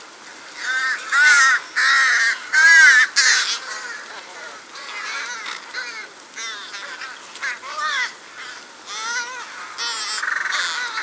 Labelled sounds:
American Crow (Corvus brachyrhynchos)
- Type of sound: call